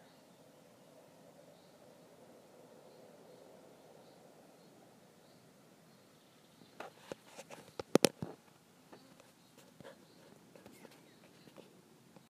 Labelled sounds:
Eurasian Golden Oriole (Oriolus oriolus)
- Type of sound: song